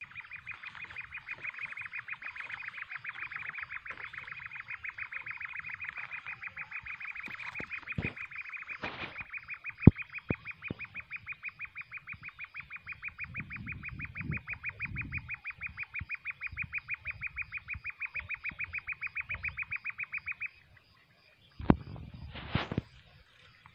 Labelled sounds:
Slender-tailed Nightjar (Caprimulgus clarus)
- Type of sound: song
- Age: adult
- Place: Mandegee farm, oloitoktok, Kenya
- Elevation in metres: 1500
- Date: 2020-10-02 18:34
- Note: two birds calling very close to each other on top of small euphorbia trees,presumed to be males